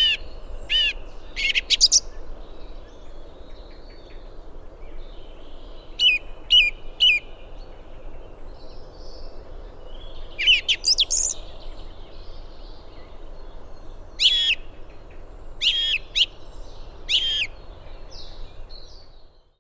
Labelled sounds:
Song Thrush (Turdus philomelos)
- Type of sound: song